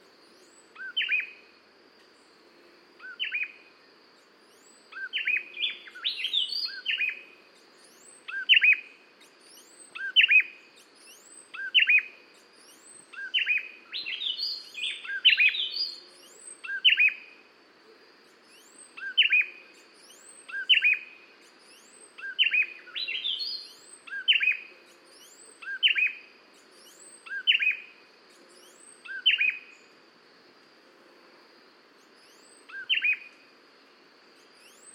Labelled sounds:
Grey-breasted Wood Wren (Henicorhina leucophrys)
- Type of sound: song
- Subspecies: bangsi
- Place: Below RNA El Dorado, Sierra de Santa Marta, Magdalena, Colombia
- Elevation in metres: 1800
- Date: 2016-12-12 07:30